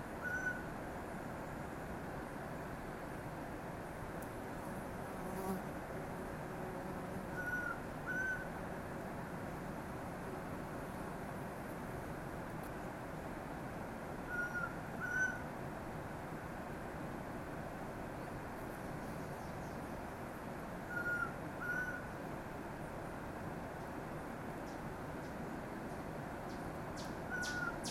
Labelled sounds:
White-throated Antpitta (Grallaria albigula)
- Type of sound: song